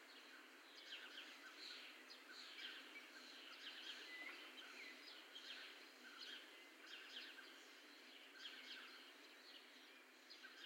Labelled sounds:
Common Blackbird (Turdus merula)